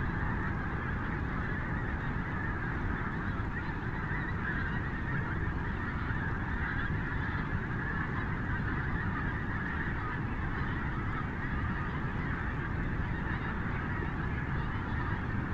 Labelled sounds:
Pink-footed Goose (Anser brachyrhynchus)